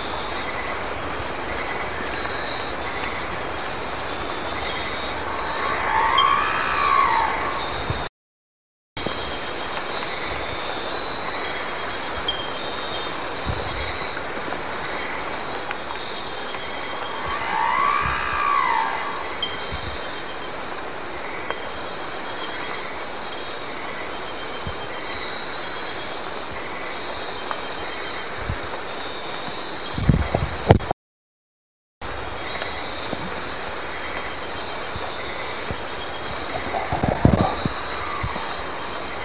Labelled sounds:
Wattled Guan (Aburria aburri)
- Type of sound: song